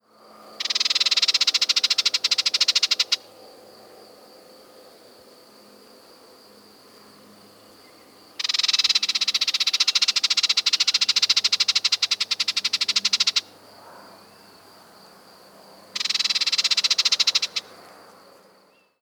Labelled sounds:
Melodious Warbler (Hippolais polyglotta)
- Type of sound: alarm call
- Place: Cestayrols, Tarn, Occitanie, France
- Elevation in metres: 240
- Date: 2017-06-26 20:30
- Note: Second bird of this recording: XC396982. High-pass filtered (750Hz, 6dB)